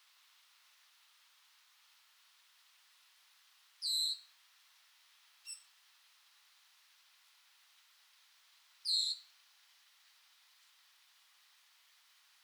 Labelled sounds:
Blue Whistling Thrush (Myophonus caeruleus)